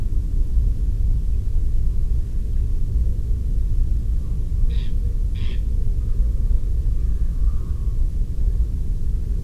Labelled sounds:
Corn Crake (Crex crex)
- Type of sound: nocturnal flight call
- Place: Neu Wulmstorf (Harburg, Niedersachsen), Germany
- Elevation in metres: 10
- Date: 2021-05-31 01:06